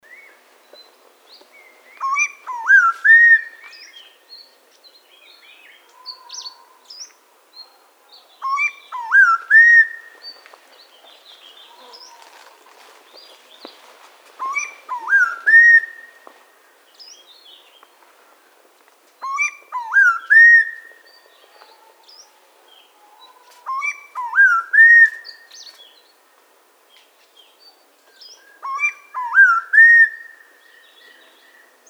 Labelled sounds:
Spotted Laughingthrush (Ianthocincla ocellata)
- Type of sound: song
- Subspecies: artemisiae
- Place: Emeishan, temple trail at 2400m, Sichuan, China
- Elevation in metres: 2400
- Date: 2014-05-27 18:18
- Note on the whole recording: Same individual as XC183782, XC183783